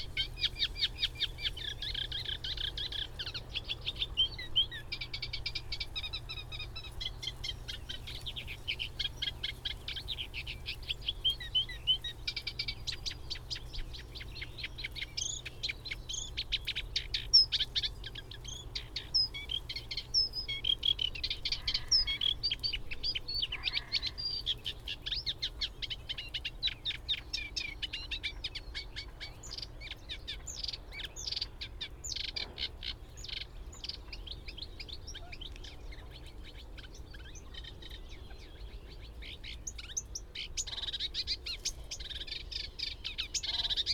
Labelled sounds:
Eurasian Reed Warbler (Acrocephalus scirpaceus)
- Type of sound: song